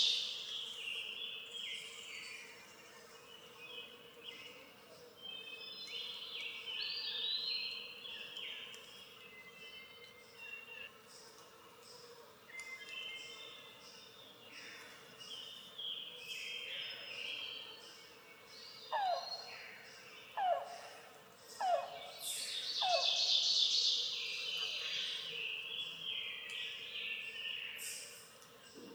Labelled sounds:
Yellow-billed Cuckoo (Coccyzus americanus)
- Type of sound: song